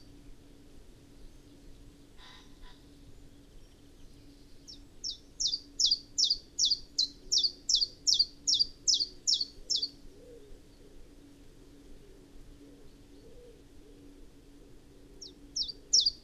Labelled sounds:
Common Chiffchaff (Phylloscopus collybita)
- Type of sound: song